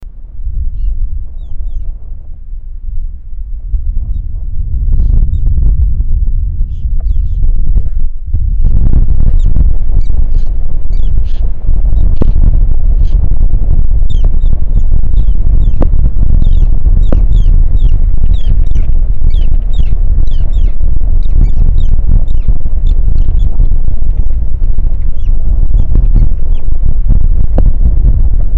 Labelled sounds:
Roseate Tern (Sterna dougallii)
- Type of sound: call
- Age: adult
- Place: Antsiranana Urban, Antsiranana Province, Madagascar
- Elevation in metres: 1
- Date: 2020-08-19 09:00
- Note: Very windy! Mixed group of adults and a few immature birds